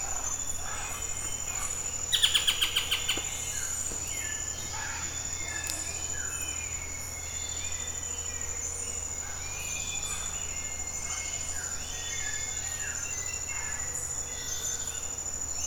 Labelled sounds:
Chiriqui Foliage-gleaner (Automolus exsertus)
- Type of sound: masl approx call
- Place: Bosque del Rio Tigre Lodge, Osa Peninsula, Costa Rica
- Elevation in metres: 80
- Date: 2020-03-06 07:00